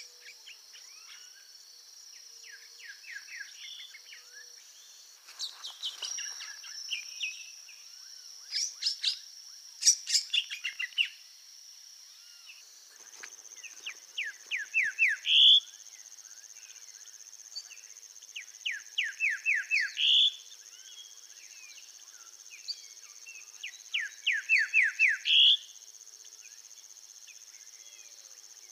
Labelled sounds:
Blue-grey Saltator (Saltator coerulescens)